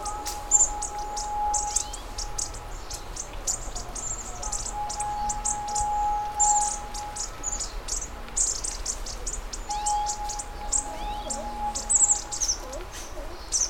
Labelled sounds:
American Bushtit (Psaltriparus minimus)
- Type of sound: call